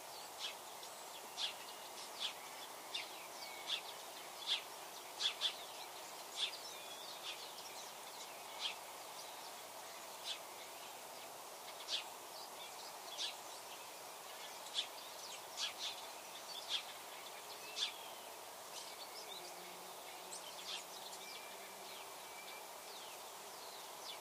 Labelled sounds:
House Sparrow (Passer domesticus)
- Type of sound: alarm call